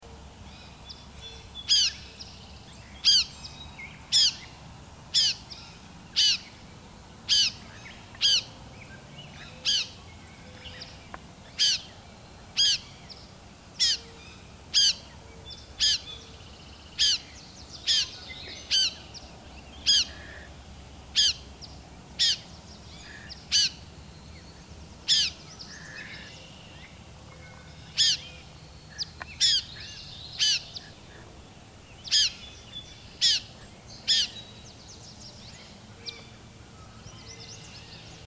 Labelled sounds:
Grey Catbird (Dumetella carolinensis)
- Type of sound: call
- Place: Watts Flats WMA, Town of Harmony (near Panama), Chautauqua County, New York, United States
- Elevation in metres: 440
- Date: 2016-05-22 08:13